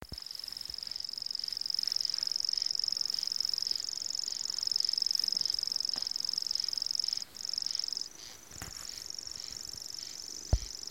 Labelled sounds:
Common Grasshopper Warbler (Locustella naevia)
- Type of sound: song
- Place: Orlické Záhoří, Rychnov nad Kněžnou District, Hradec Králové Region, Czech Republic
- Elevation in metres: 700
- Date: 2016-06-28 01:00